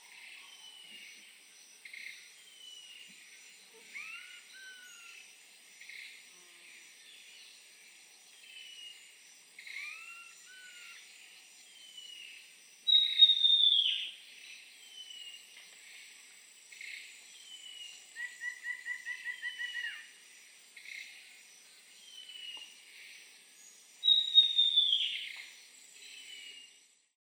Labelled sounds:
Southern Chestnut-tailed Antbird (Sciaphylax hemimelaena)
- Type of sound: song